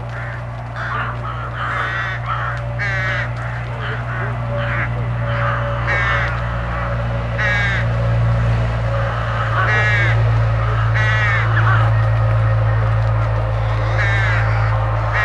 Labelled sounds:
Rook (Corvus frugilegus)
- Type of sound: call